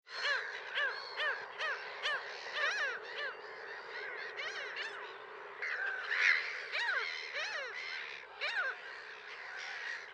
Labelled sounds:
Mediterranean Gull (Ichthyaetus melanocephalus)
- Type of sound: call
- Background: (Achtergrond: Kokmeeuw)
- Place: Zandvoorde, Oostende, West-Vlaanderen, Belgium
- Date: 2007-04-21 12:45
- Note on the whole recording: In a colony, together with many Black-headed Gulls